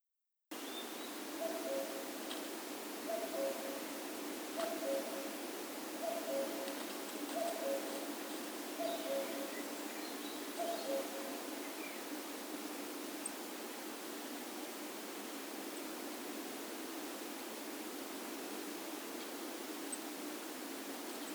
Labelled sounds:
Common Cuckoo (Cuculus canorus)
- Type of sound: song